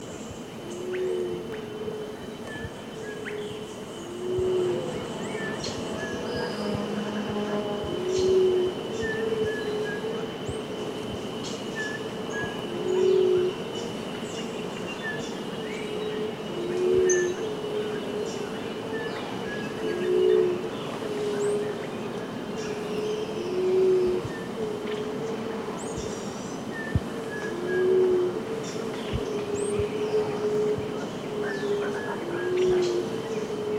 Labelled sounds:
White-faced Quail-Dove (Zentrygon albifacies)